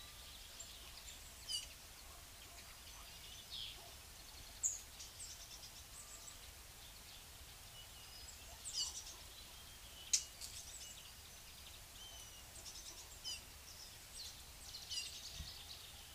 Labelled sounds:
Eurasian Blackcap (Sylvia atricapilla)
- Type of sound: call